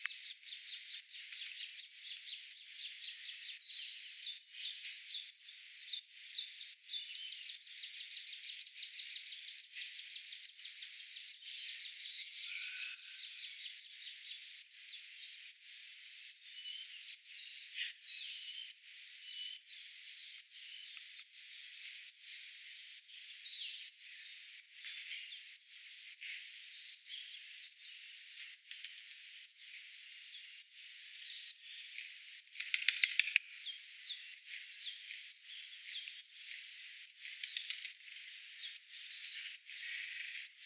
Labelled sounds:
Red Fody (Foudia madagascariensis)
- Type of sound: song
- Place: Antananarivo, Antananarivo Atsimondrano, Antananarivo Province, Madagascar
- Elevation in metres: 1200
- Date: 2018-05-12 06:30
- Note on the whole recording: Single individual from small tree, about 2 meters high, in gardens at Green Palace Hotel, Tana